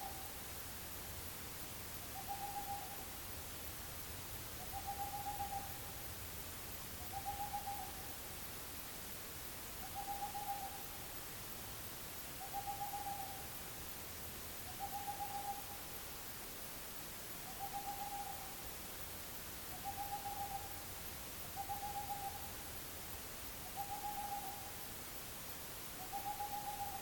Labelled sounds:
Boreal Owl (Aegolius funereus)